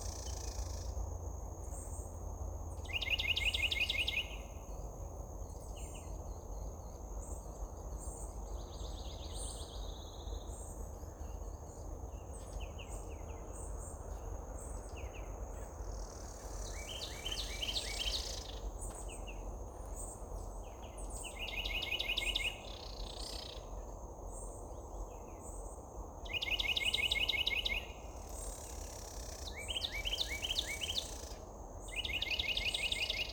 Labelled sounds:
Carolina Wren (Thryothorus ludovicianus)